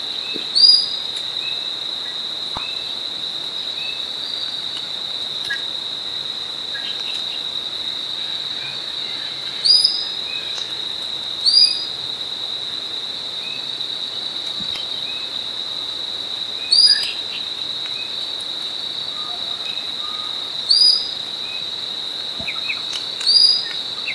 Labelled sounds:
Yellow-olive Flatbill (Tolmomyias sulphurescens)
- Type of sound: song
- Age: adult
- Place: Nerópolis, Goiás-Fundação Paulo de Tarso, Brazil
- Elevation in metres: 850
- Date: 2020-06-05 6:54